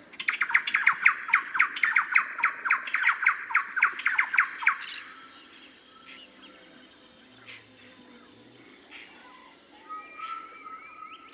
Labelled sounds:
Thrush-like Wren (Campylorhynchus turdinus)